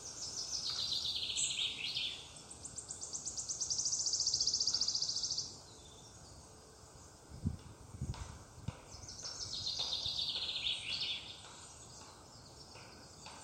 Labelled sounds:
Wood Warbler (Phylloscopus sibilatrix)
- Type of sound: song